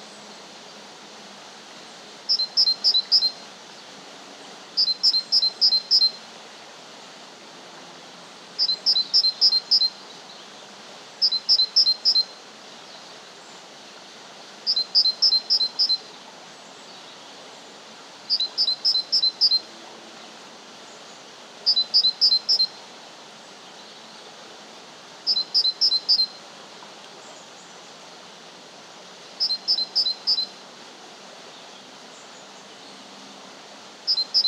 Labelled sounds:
Great Tit (Parus major)
- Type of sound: song